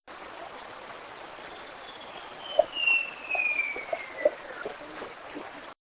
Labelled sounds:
Yellow-knobbed Curassow (Crax daubentoni)
- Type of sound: song
- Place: Los Llanos - Hato el Cedral, Venezuela
- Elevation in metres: 90
- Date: 1999-12-12 00:00